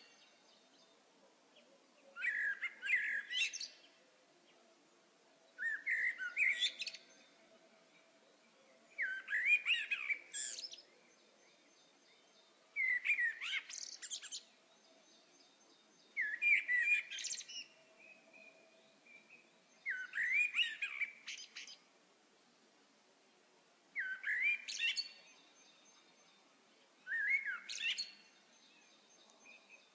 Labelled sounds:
Common Blackbird (Turdus merula)
- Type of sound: song